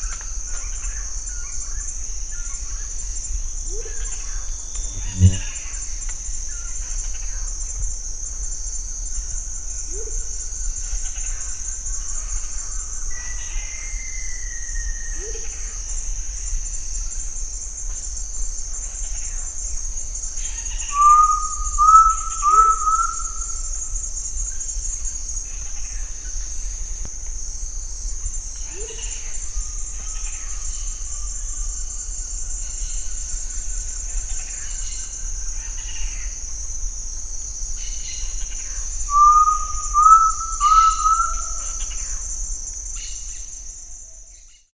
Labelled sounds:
Undulated Tinamou (Crypturellus undulatus)
- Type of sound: song